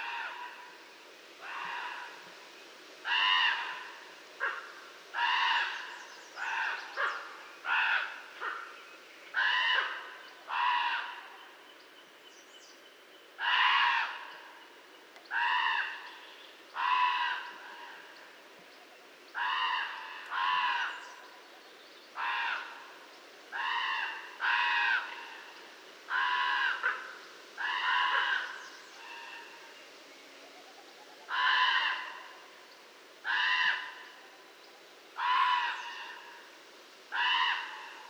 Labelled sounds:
Northern Raven (Corvus corax)
- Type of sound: call